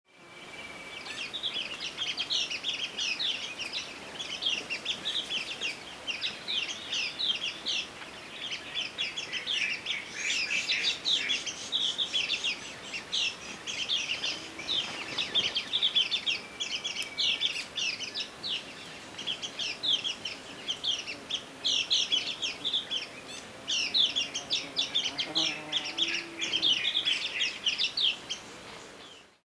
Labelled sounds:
Northern Yellow White-eye (Zosterops senegalensis)
- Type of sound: call
- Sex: female, male
- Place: Gwassi Hills, Kenya
- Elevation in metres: 2050
- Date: 2014-11-03 10:30